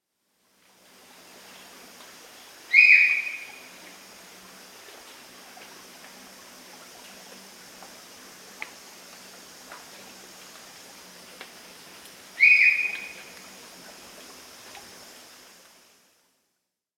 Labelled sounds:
Crested Serpent Eagle (Spilornis cheela)
- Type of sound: flight call
- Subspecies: bido
- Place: Gunung Halimun NP, West Java, Indonesia
- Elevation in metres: 1300
- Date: 2015-02-21 08:00